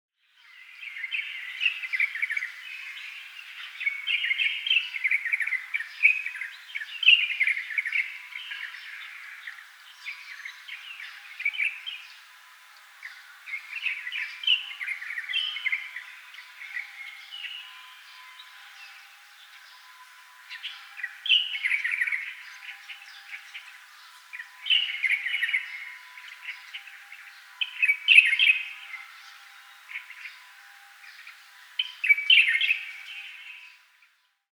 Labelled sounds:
Light-vented Bulbul (Pycnonotus sinensis)
- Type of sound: song
- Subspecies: sinensis
- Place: Tianlin Community, Shanghai, China
- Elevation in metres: 10
- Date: 2021-03-25 08:00